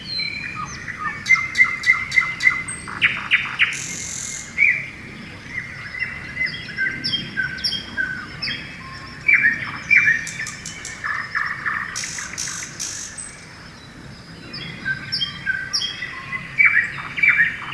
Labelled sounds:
Thrush Nightingale (Luscinia luscinia)
- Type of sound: song